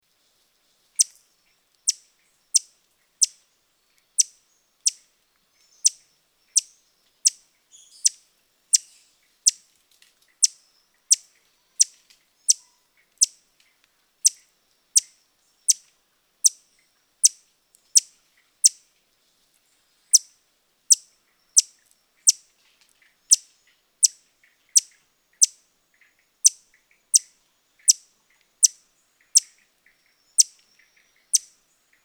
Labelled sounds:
Crowned Woodnymph (Thalurania colombica)
- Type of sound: call
- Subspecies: verticeps
- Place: Milpe, Pichincha, Ecuador
- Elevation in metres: 1100
- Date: 2012-08-25 10:40
- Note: alarm calls from a female bird near a perched Plumbeous Hawk